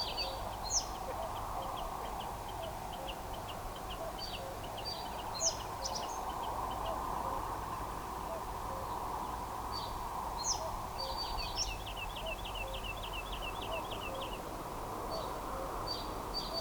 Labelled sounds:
Common Reed Bunting (Emberiza schoeniclus)
- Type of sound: song